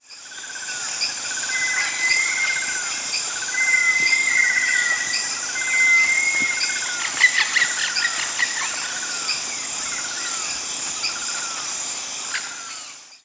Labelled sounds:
Little Tinamou (Crypturellus soui)
- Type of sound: song
- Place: Montsinéry-Tonnegrande, Rivière des Cascades, French Guiana
- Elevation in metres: 10
- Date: 2020-02-15 17:30